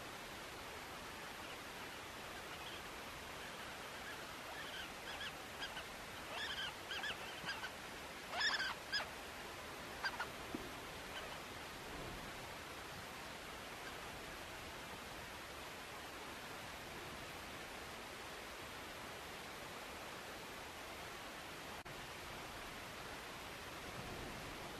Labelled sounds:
Collared Pratincole (Glareola pratincola)